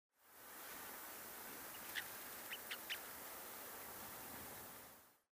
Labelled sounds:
Black Rosy Finch (Leucosticte atrata)
- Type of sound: flight call
- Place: Beartooth Pass area, Carbon County, Montana, United States
- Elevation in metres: 3100
- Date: 2015-06-03 09:19
- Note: faint calls from pair at close range, most or all the calls in short flight